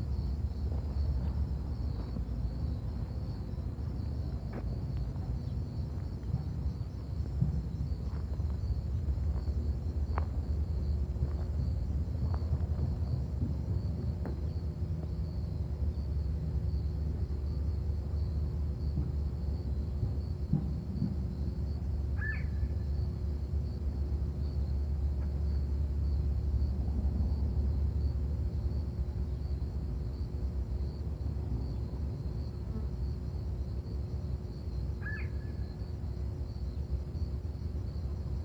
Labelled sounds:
Elegant Quail (Callipepla douglasii)
- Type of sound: call